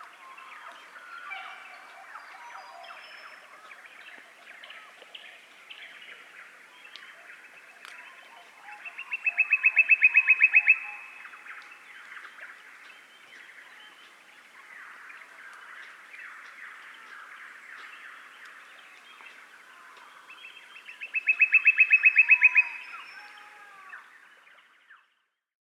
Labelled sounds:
White-throated Treecreeper (Cormobates leucophaea)
- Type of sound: song